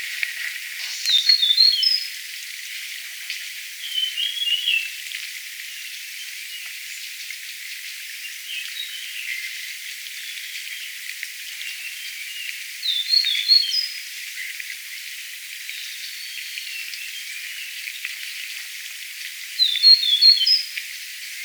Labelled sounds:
Huet's Fulvetta (Alcippe hueti)
- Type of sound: song
- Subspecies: rufescentior
- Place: Jianfengling, Hainan, China
- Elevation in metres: 500
- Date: 2018-12-02 10:00
- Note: Two different strophe types (4 strophes altogether): 6-note strophes of a fine whistled song ending on a high note (strophes 1, 3 and 4), additionally a slightly descending strophe ending on a low note (strophe 2)